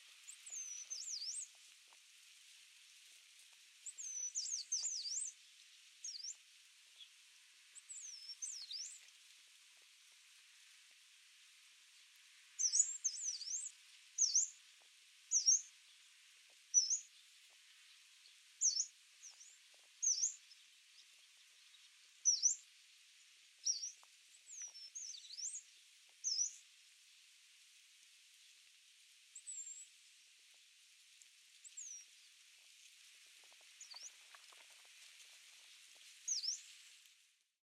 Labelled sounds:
Yellow-browed Warbler (Phylloscopus inornatus)